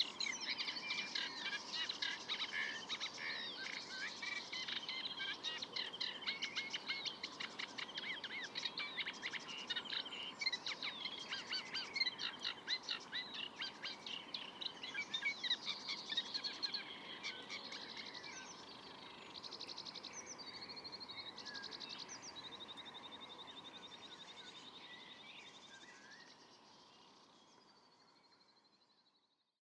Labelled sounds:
Eurasian Reed Warbler (Acrocephalus scirpaceus)
- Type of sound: song